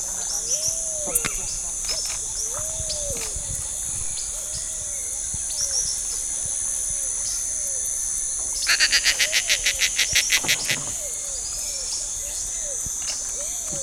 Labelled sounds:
Snail Kite (Rostrhamus sociabilis)
- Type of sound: Call?